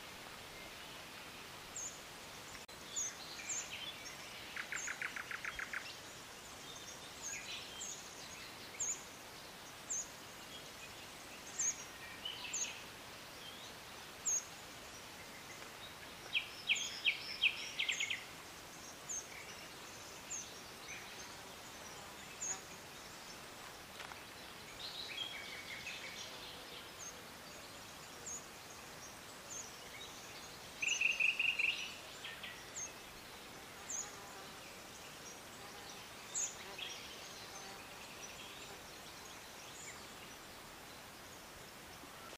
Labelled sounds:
Eurasian Hoopoe (Upupa epops)
- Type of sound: begging call
- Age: juvenile
- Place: observatorio del acebrón, el rocío, huelva, andalucía, Spain
- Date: 2015-06-15
- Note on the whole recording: En este lugar se encuentra un gran palacio construído en la primera mitad del siglo XX. El entorno natural es un gran fragmento de bosque mediterráneo y pinar con un arroyo alrededor del cual crecen árboles típicos de ribera, helechos y lianas